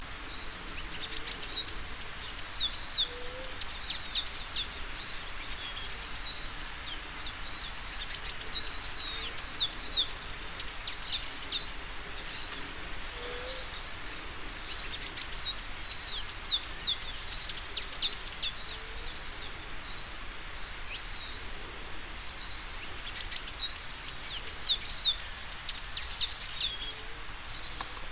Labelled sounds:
Palm Tanager (Thraupis palmarum)
- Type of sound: song
- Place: Finca Monteverde at Olinda II, Merida, Venezuela
- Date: 2000-07-26 17:00
- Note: ID certainty 100%. (Archiv. tape 113 side A track 15 seq. A)